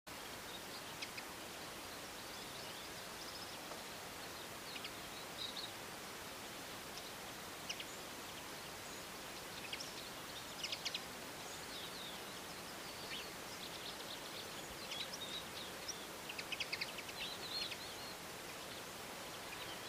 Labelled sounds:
Common Linnet (Linaria cannabina)
- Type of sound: call
- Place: corredor del guadaíra, sevilla, andalucía, Spain
- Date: 2015-10-14